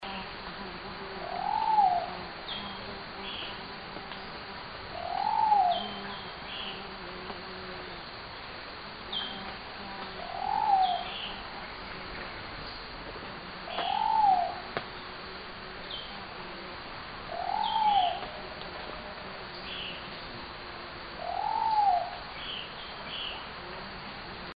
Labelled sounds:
Ruddy Pigeon (Patagioenas subvinacea)
- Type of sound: call
- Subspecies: ogilviegranti
- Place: Finca Las Delicias - Valparaíso, Caquetá, Colombia
- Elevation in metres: 240
- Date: 2021-04-02 10:00
- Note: Perchado sobre árbol a borde de bosque secundario , día gris , ave vocaliza con frecuencia por mas o menos 10 minutos